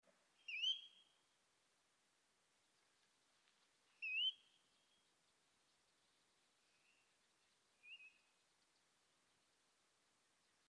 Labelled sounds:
Grey-tailed Tattler (Tringa brevipes)
- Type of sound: call, flight call
- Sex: male
- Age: juvenile
- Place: Cape Nanhui, China
- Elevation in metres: 0
- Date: 2023-09-10 6:15